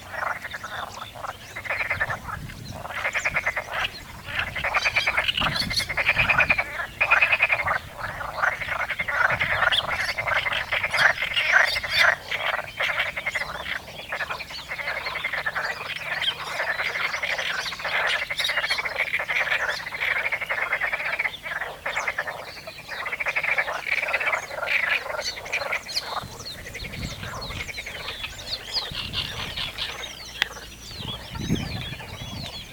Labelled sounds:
Great Reed Warbler (Acrocephalus arundinaceus)
- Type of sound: song